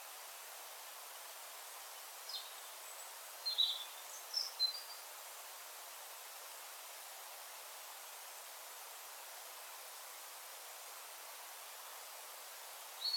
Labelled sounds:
European Robin (Erithacus rubecula)
- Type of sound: song